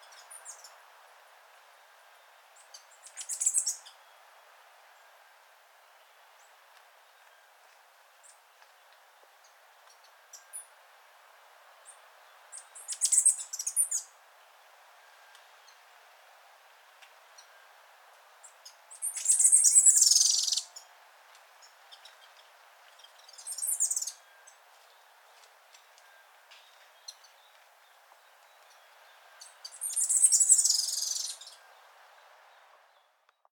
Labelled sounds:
Common Bush Tanager (Chlorospingus flavopectus)
- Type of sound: song